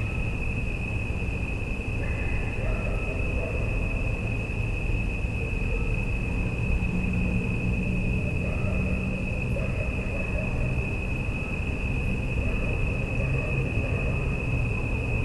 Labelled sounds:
Eurasian Scops Owl (Otus scops)
- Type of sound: song